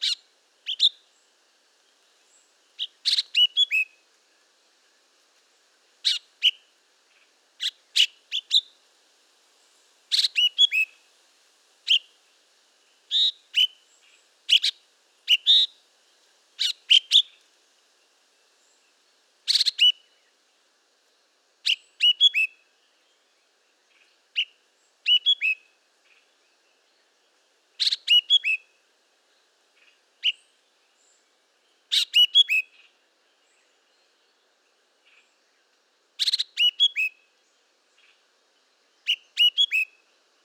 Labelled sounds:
Chestnut Bulbul (Hemixos castanonotus)
- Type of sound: song